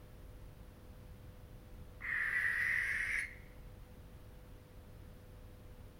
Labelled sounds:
Western Barn Owl (Tyto alba)
- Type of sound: call
- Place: Kleve (near Weeze), Düsseldorf, Nordrhein-Westfalen, Germany
- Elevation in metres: 30
- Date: 2022-01-25 02:23